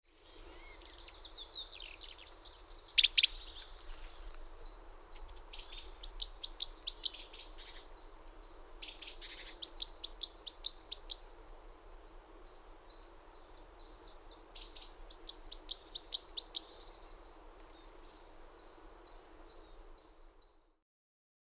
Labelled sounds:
Coal Tit (Periparus ater)
- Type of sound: song
- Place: Gmina Lipowiec Kościelny, mławski, mazowieckie, Poland
- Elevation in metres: 170
- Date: 2017-03-08 09:00